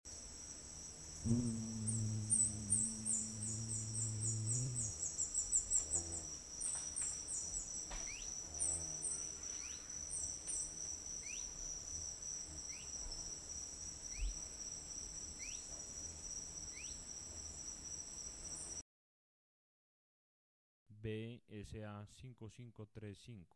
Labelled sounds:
Reddish Hermit (Phaethornis ruber)
- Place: PNN Chiribiquete, cunaré- Amú, Colombia
- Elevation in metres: 350
- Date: 2001-01-02